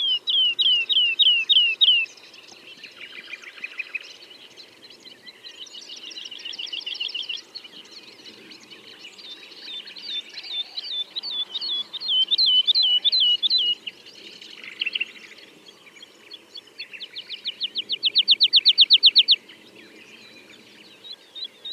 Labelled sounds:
Woodlark (Lullula arborea)
- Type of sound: song